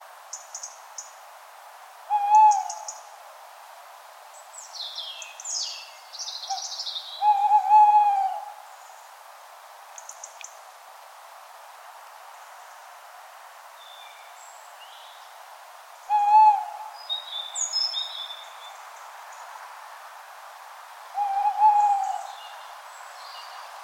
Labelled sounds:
Tawny Owl (Strix aluco)
- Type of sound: song
- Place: Santpoort Zuid, Station Zuid (near Santpoort-Zuid), Velsen, Noord-Holland, Netherlands
- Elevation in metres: 10
- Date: 2016-10-07 04:00